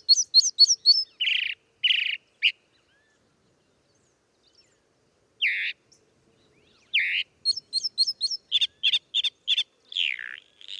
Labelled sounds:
Chalk-browed Mockingbird (Mimus saturninus)
- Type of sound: song